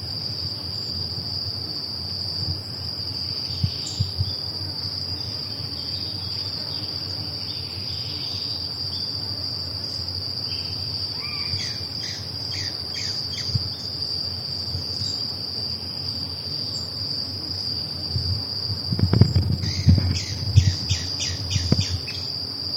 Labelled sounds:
Sclater's Tyrannulet (Phyllomyias sclateri)
- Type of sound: call